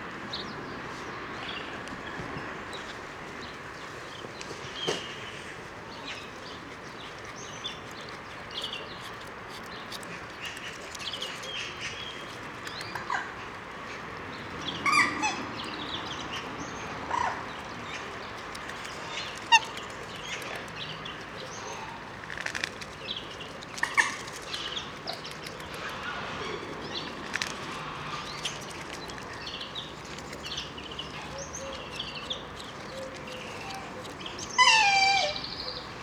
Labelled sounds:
Black Swan (Cygnus atratus)